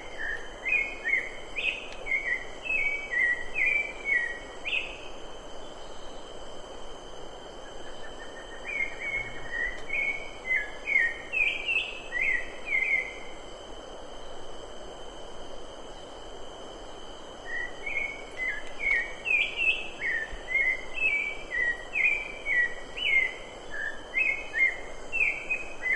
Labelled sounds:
Cocoa Thrush (Turdus fumigatus)
- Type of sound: song